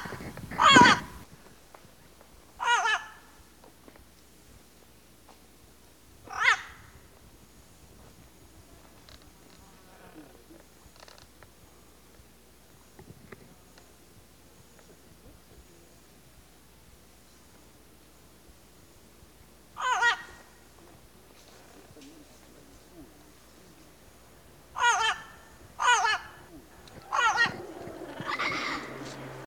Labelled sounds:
Yellow-naped Amazon (Amazona auropalliata)
- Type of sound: call